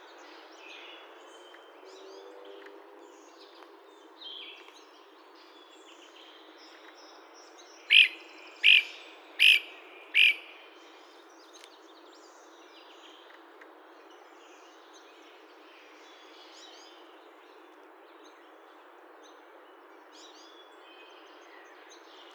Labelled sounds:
Great Crested Flycatcher (Myiarchus crinitus)